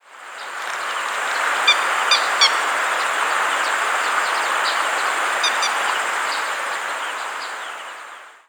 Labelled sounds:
Grey-headed Lapwing (Vanellus cinereus)
- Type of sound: flight call
- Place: Lai Ngao (near Muang Yai), Wiang Kaen District, Chiang Rai, Thailand
- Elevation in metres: 340
- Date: 2023-08-15 18:29
- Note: I did not notice this species migrating north for the summer... perhaps there's a resident population?